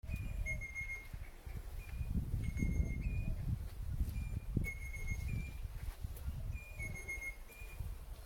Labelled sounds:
Eastern Rosella (Platycercus eximius)
- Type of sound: call
- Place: Dudley Street, Preston, Darebin City, Victoria, Australia
- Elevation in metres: 70
- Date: 2020-10-20 14:30
- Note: A rainbow lorikeet was seen to fly away at the same time as this recording was made; no sighting of this particular bird was made. I've tried to identify it using the Merlin app (Android) and have asked a couple of relative experts of local birds - no definite identification yet